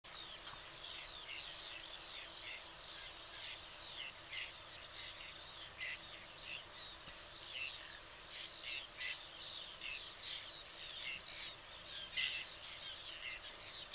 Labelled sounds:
Yellow-crowned Bishop (Euplectes afer)
- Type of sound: call, flight call, song
- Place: brazo del este, sevilla, andalucía, Spain
- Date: 2016-08-07
- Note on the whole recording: El ecosistema consiste en una serie de canales de regadío cubiertos de vegetación acuática que avastecen a los campos de arroz de la marisma sevillana. También hay algunos lugares valdíos o cubiertos de pradera de almajo